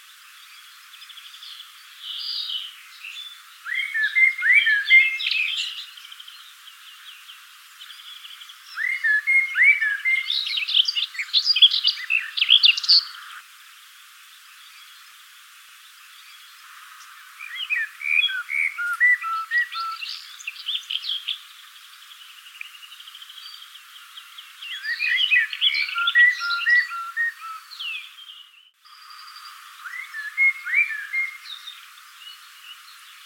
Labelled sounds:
Common Blackbird (Turdus merula)
- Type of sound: song